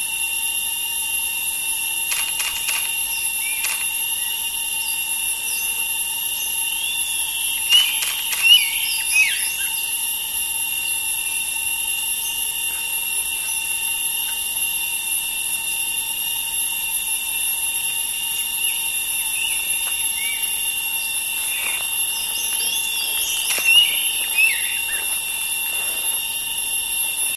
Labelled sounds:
Winchell's Kingfisher (Todiramphus winchelli)
- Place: PICOP, Bislig, Mindanao, Philippines
- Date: 2009-05-06 10:00
- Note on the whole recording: begging call of very recently fledged juvenile, spoilt by cameras